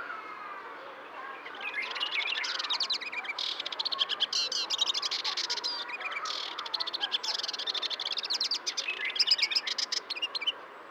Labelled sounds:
Sykes's Warbler (Iduna rama)
- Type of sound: song